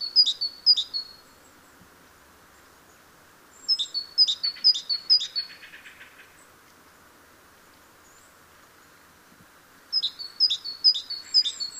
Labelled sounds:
Great Tit (Parus major)
- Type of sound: song